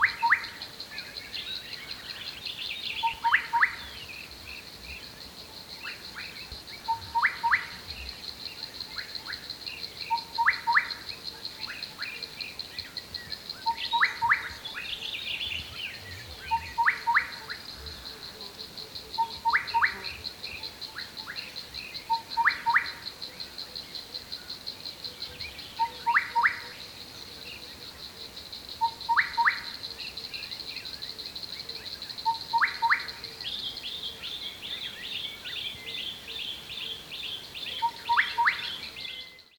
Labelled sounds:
Gorgeous Bushshrike (Telophorus viridis)
- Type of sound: song